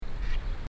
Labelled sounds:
Common Snipe (Gallinago gallinago)
- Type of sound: flight call
- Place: Mill (near Quendale), Shetland Islands, Scotland, United Kingdom
- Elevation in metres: 10
- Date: 2019-12-15 10:00
- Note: Call from bird flushed by burn